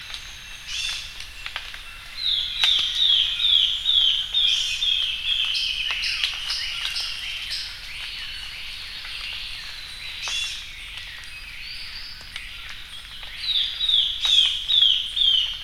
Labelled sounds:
Dusky-capped Woodcreeper (Lepidocolaptes fuscicapillus)
- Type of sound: song
- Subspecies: layardi
- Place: Rio Cristalino Jungle Lodge, Mato Grosso, Brazil
- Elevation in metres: 200
- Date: 2005-07-26 08:00
- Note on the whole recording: ID certainty 100%. (Archiv. tape 375 side B track 23 seq. A)